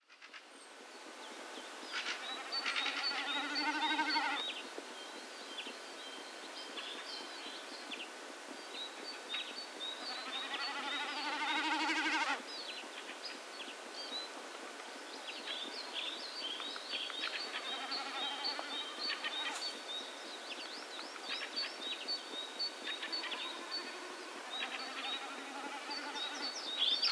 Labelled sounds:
Common Snipe (Gallinago gallinago)
- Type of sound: display flight
- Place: Ruotila, Kouvola, Kymenlaakso, Finland
- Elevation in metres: 40
- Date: 2017-05-13 08:01